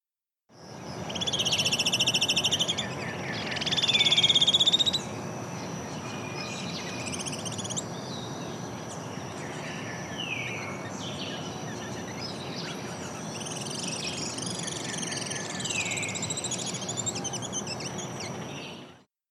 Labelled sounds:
Cinereous Becard (Pachyramphus rufus)
- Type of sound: song
- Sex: female
- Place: Lago do JanauarÍ, Amazonas, Brazil
- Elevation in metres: 10